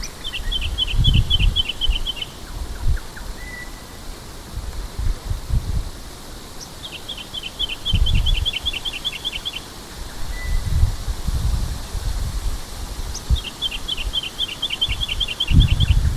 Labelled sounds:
Jacky Winter (Microeca fascinans)
- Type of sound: song
- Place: Barakula Forest, Australia
- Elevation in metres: 390
- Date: 2010-09-28 08:32